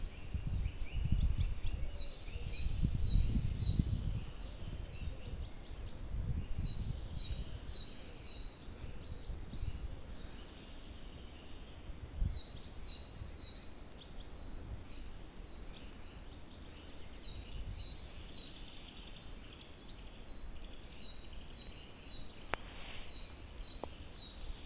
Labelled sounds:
Coal Tit (Periparus ater)
- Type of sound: song
- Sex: male
- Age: adult
- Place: Campochiaro, Province of Campobasso, Molise, Italy
- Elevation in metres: 1300
- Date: 2023-03-17 11:00